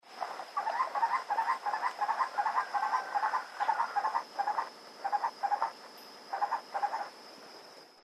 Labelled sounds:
Turquoise-browed Motmot (Eumomota superciliosa)
- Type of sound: song
- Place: Managua, Nicaragua
- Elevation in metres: 200
- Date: 2005-10-15 17:00
- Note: This why it is called ´para-voz´. National bird! Check out the other 4-5 sounds I have for this species. VERY hard to record well